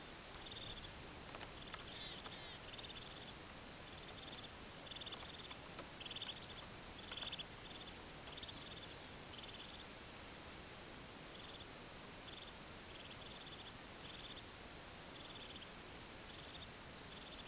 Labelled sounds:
Willow Tit (Poecile montanus)
- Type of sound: call